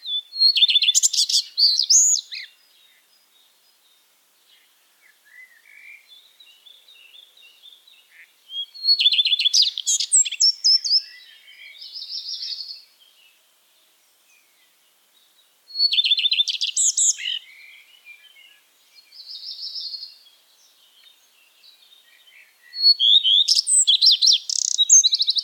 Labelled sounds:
Common Redstart (Phoenicurus phoenicurus)
- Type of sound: song